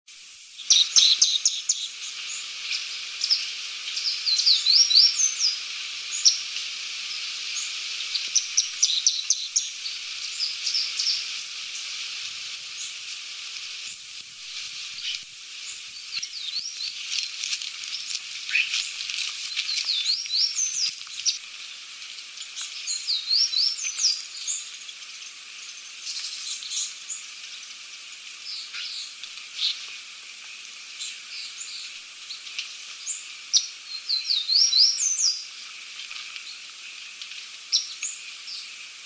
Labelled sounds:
Golden-crowned Warbler (Basileuterus culicivorus)
- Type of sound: song
- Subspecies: auricapilla
- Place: Parque Nacional do Itatiaia, Rio de Janeiro, Brazil
- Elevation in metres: 400
- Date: 2007-09-15